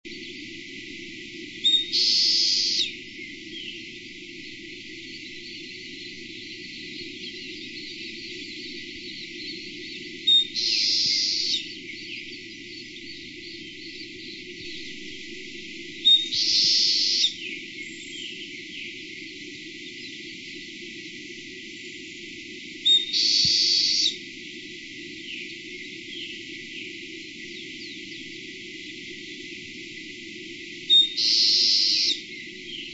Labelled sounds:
Ochre-rumped Antbird (Drymophila ochropyga)
- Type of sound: song
- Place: Caraca Monastery, Minas Gerais, Brazil
- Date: 1997-09-23
- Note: Five songs-natural interval